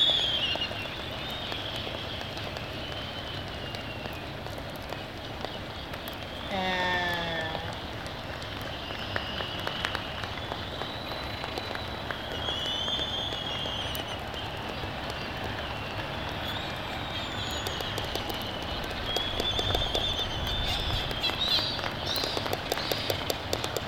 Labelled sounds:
Laysan Albatross (Phoebastria immutabilis)